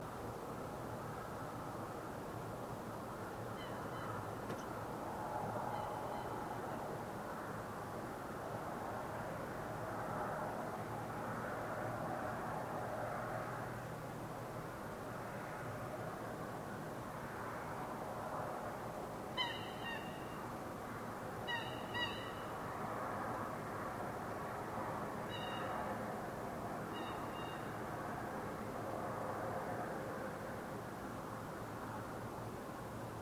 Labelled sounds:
Eurasian Coot (Fulica atra)
- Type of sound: call, flight call
- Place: Driel, Overbetuwe, Gelderland, Netherlands
- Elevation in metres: 10
- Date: 2017-03-04 01:00